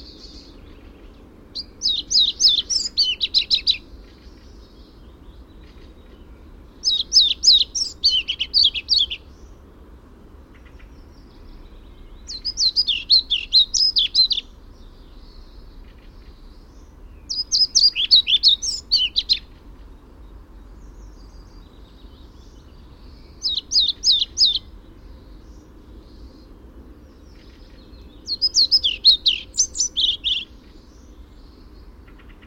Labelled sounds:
European Pied Flycatcher (Ficedula hypoleuca)
- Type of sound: song